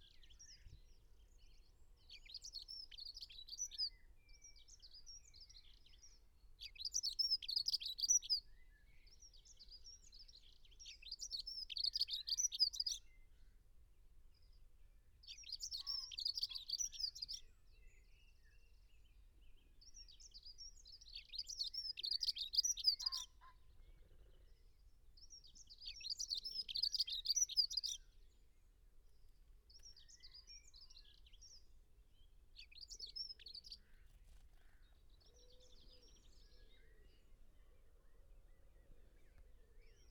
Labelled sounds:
Dunnock (Prunella modularis)
- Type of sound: song